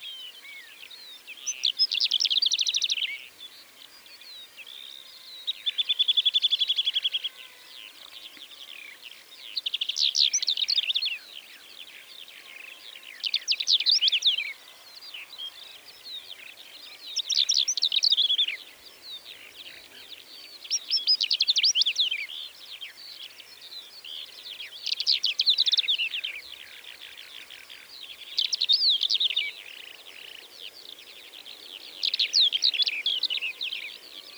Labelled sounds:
Greater Short-toed Lark (Calandrella brachydactyla)
- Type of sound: song